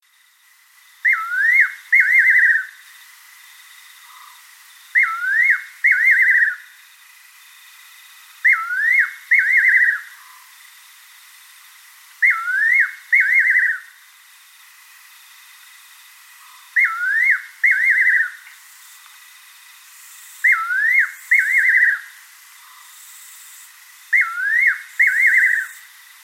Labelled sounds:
Fiery-necked Nightjar (Caprimulgus pectoralis)
- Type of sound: song
- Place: Shaw Park, Bathurst District, Eastern Cape, South Africa
- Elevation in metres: 70
- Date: 2017-06-05 18:18